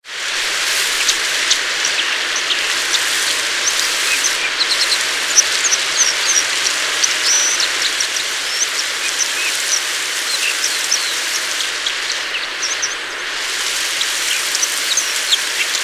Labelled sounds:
White-throated Dipper (Cinclus cinclus)
- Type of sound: call, song
- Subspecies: aquaticus
- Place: Gmina Kościelisko (near Kościelisko), tatrzański, małopolskie, Poland
- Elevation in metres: 950
- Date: 2015-11-13 10:50